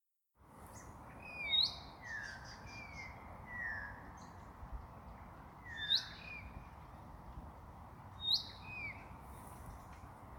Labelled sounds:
Rufous Whistler (Pachycephala rufiventris)
- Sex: male
- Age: adult
- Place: Herdsman, City of Stirling, Western Australia, Australia
- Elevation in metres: 10
- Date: 2020-06-27 10:30